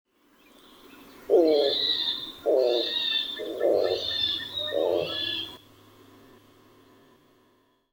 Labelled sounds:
Water Rail (Rallus aquaticus)
- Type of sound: call
- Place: Forsmarksåns mynning, Östhammar, Uppsala County, Sweden
- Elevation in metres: 0
- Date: 2013-06-25 23:30